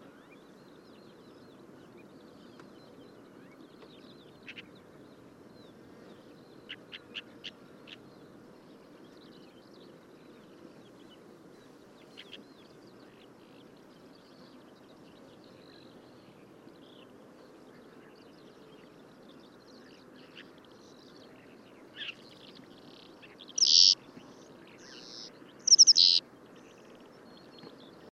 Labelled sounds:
Calandra Lark (Melanocorypha calandra)
- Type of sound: song